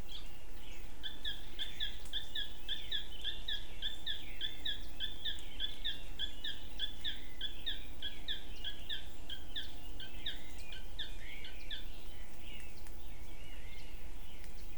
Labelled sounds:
Magellanic Tapaculo (Scytalopus magellanicus)
- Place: Estancilla, Valdivia, Chile
- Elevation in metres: 10
- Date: 2024-02-02 06:30